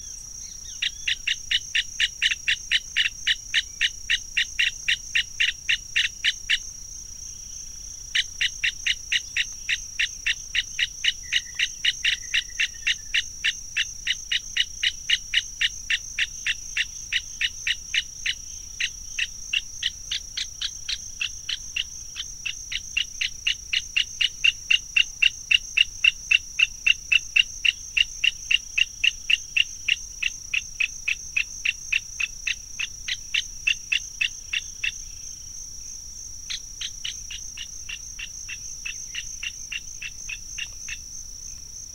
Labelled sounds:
Krattrikse (Laterallus viridis)
- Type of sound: call
- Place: Sao Francisco do Conde, Bahia 0 -, Brazil
- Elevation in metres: 50
- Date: 2004-02-07 06:30